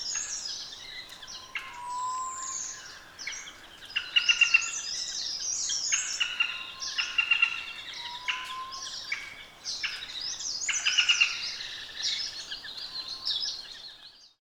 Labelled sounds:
Scaly-bellied Woodpecker (Picus squamatus)
- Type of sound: call